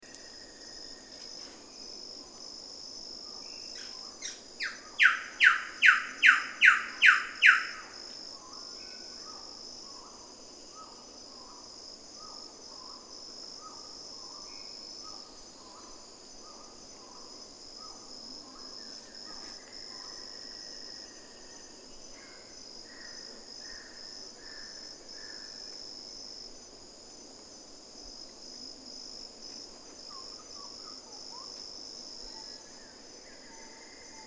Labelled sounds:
Wilson's Bird-of-paradise (Diphyllodes respublica)
- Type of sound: song
- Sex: male
- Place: Selat Sagawin, Batanta, Raja Ampat, West Papua, Indonesia
- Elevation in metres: 340
- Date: 2013-07-31 07:44
- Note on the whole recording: Same male as XC163283, XC163284, XC163285, XC163286. Close to its display site